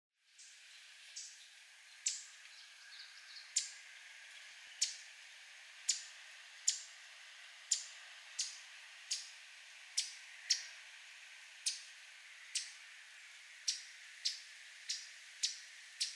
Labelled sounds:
Ovenbird (Seiurus aurocapilla)
- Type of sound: call
- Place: Oak Hammock Trail, Merritt Island NWR, Brevard County, Florida, United States
- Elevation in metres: 0
- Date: 2013-09-19 08:54